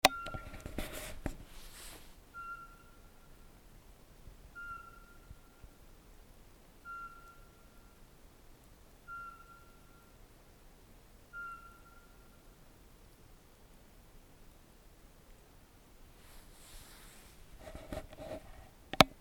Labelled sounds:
Eurasian Pygmy Owl (Glaucidium passerinum)
- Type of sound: song
- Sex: male
- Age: adult
- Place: Styggkärrets Naturreservat, Sweden
- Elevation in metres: 70
- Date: 2021-02-22 17:00